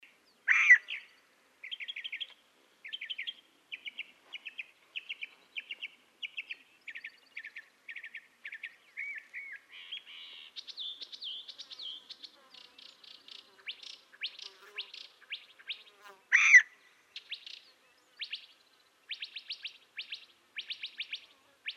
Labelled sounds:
Scaled Quail (Callipepla squamata)
- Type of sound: call, song
- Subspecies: pallida
- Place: Foothills Road, Cochise County, Arizona, United States
- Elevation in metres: 1300
- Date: 2015-06-08 06:54
- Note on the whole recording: second recording of this individual; many "advertising calls" and one "song" at the end